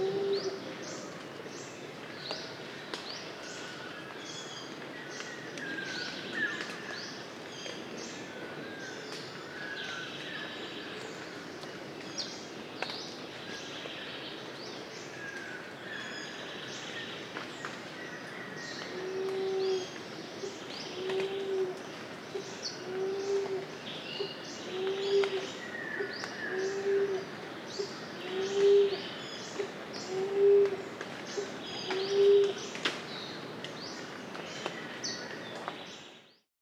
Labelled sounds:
Common Emerald Dove (Chalcophaps indica)
- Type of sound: song